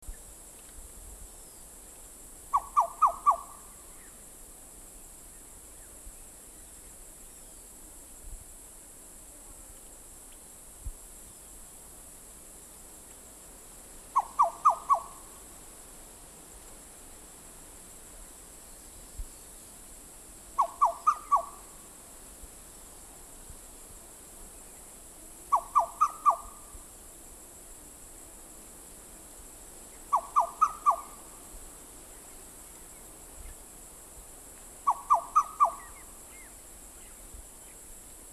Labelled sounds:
Madagascar Cuckoo (Cuculus rochii)
- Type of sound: song
- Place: Ampijoroa Station, Ankarafonsika NP, Mahajanga Prov., Madagascar
- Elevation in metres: 100
- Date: 2011-10-30
- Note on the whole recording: Singing from subcanopy